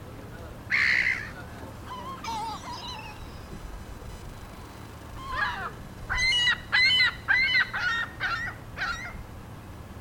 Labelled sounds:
Black-headed Gull (Chroicocephalus ridibundus)
- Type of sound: call, grate
- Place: Elizabeth, Union County, New Jersey, United States
- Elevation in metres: 0
- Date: 2021-02-15 03:00